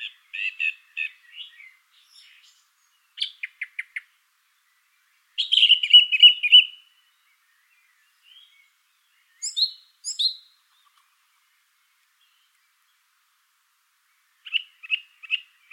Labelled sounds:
Song Thrush (Turdus philomelos)
- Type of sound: song